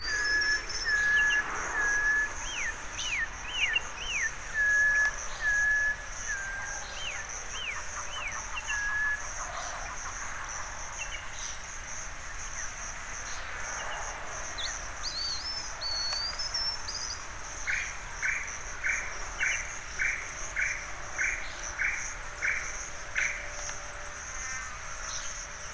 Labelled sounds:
Campo Troupial (Icterus jamacaii)
- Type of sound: song
- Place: Lagoa Grande area, Pernambuco, Brazil
- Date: 2004-01-27 17:30
- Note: ID certainty 70%. (Archiv. tape 303 side A track 14 seq. A)